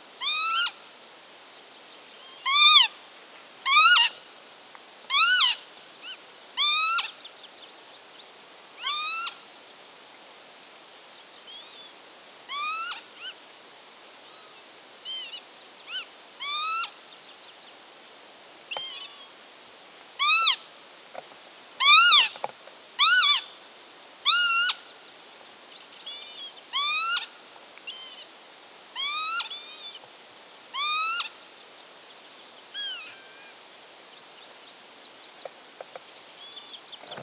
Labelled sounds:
Northern Lapwing (Vanellus vanellus)
- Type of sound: alarm call